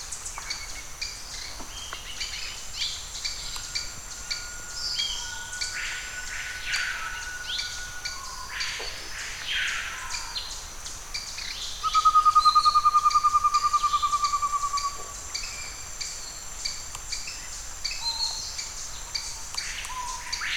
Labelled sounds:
Amazonian Pygmy Owl (Glaucidium hardyi)
- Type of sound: song